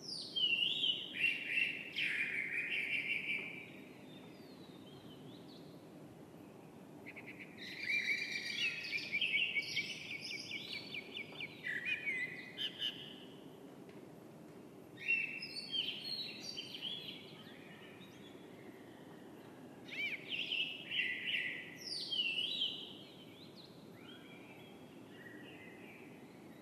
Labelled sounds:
Chinese Blackbird (Turdus mandarinus)